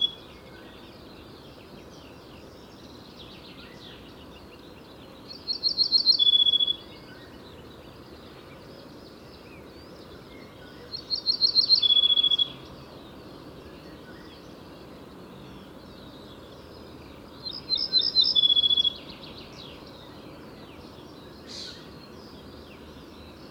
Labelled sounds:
Ortolan Bunting (Emberiza hortulana)
- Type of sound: song